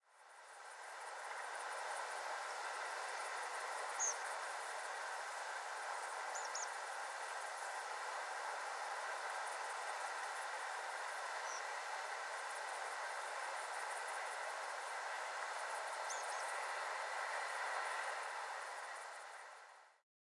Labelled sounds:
Tree Pipit (Anthus trivialis)
- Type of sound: nocturnal flight call
- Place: Landsort, Nynäshamn Municipality, Stockholms län, Sweden
- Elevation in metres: 10
- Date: 2021-08-21 03:30